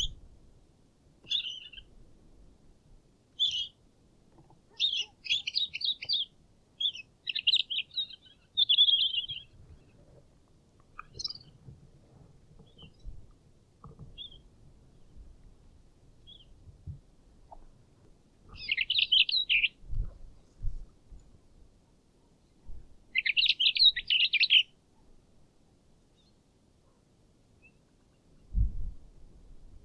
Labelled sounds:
Asian Crimson-winged Finch (Rhodopechys sanguineus)